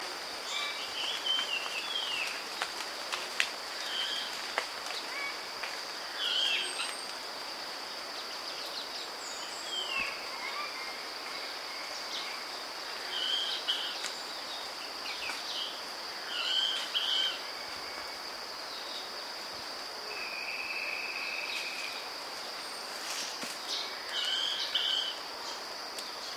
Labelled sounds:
Black-bibbed Monarch (Symposiachrus mundus)
- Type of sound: call, song
- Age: juvenile
- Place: Mt Waiwuli near Letwurung, East Babar, Maluku Barat Daya, Maluku, Indonesia
- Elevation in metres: 300
- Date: 2011-08-11 09:00
- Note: Can't decide if the harsh background call is Tanygnathus or an accipiter or something else. Its sounds parrot like, but think it was an Accipiter